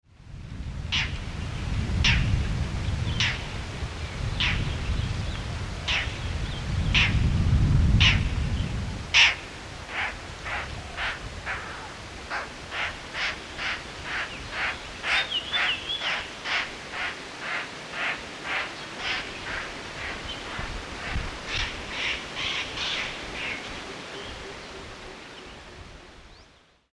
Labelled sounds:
Indochinese Roller (Coracias affinis)
- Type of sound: song
- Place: Tmat Boey, Preah Vihear Province, Cambodia
- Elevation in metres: 100